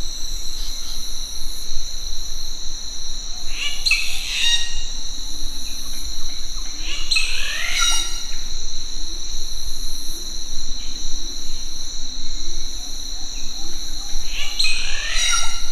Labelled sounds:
Spangled Drongo (Dicrurus bracteatus)
- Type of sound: call